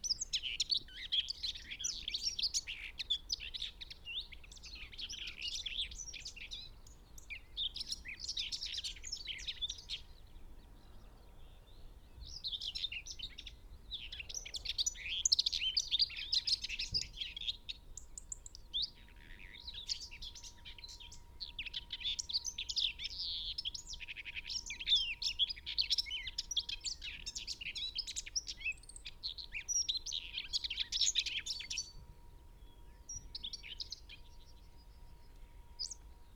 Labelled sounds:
Common Whitethroat (Curruca communis)